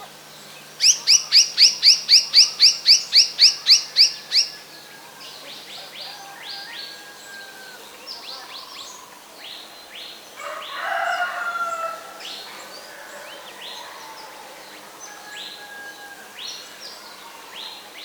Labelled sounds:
Streak-breasted Honeyeater (Territornis reticulata)
- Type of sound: call, song
- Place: Otan, Semau Island, Indonesia
- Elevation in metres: 10
- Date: 2012-08-12 09:00
- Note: In regenerating tropical dry forest